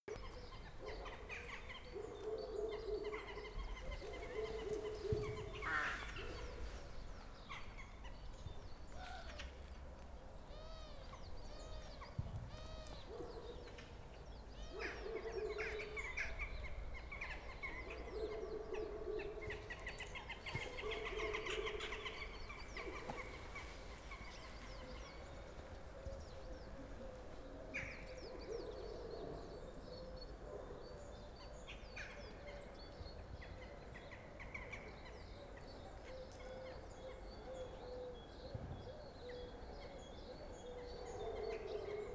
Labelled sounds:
Western Jackdaw (Coloeus monedula)
- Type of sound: alarm call, call, drumming
- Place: Ivana Bukovčana (near Bratislava), Bratislava IV, Bratislavský kraj, Slovakia
- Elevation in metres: 160
- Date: 2022-03-05 10:26
- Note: calls in the middle of village, cold (+5 Degrees Celsius), cloudy